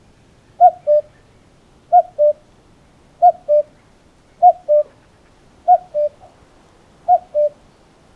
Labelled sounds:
Common Cuckoo (Cuculus canorus)
- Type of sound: song
- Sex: male
- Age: adult
- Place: Arrondissement d'Arles (near Arles), Bouches-du-Rhone, Provence-Alpes-Côte d'Azur, France
- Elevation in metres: 0
- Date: 2024-04-25 19:00